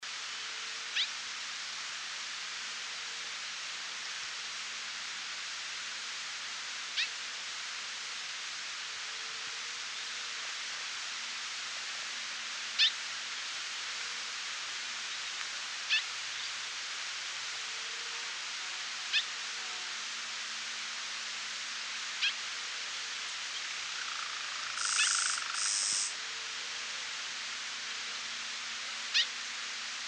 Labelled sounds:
Rusty-collared Seedeater (Sporophila collaris)
- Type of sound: call
- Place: Rio Araguaia, Parque Estadual do Cantão, Pium, Tocantins, Brazil
- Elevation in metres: 175
- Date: 1999-09-25 11:30